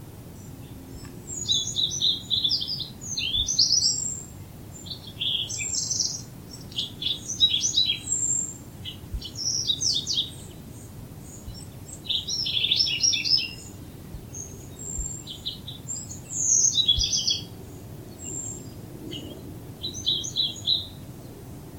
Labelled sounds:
Bewick's Wren (Thryomanes bewickii)
- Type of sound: song
- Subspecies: calophonus
- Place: Vashon, King County, Washington, United States
- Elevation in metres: 70
- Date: 2018-07-25 08:00